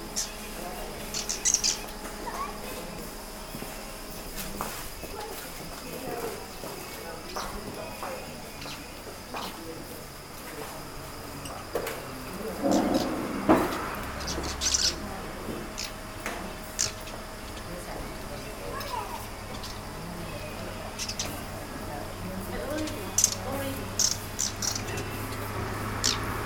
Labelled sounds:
Bornean Swiftlet (Collocalia dodgei)
- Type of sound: call